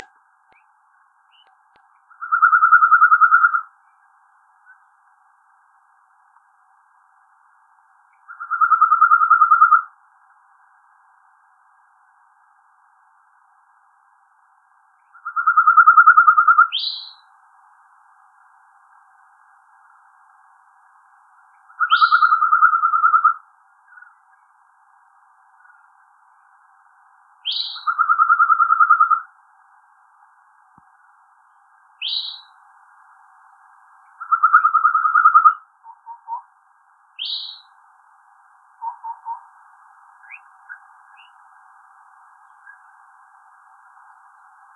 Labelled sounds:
Olive Bushshrike (Chlorophoneus olivaceus)
- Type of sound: song
- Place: Makhado (near Louis Trichardt), Far North, Limpopo, South Africa
- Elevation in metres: 1100
- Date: 2018-11-24 06:00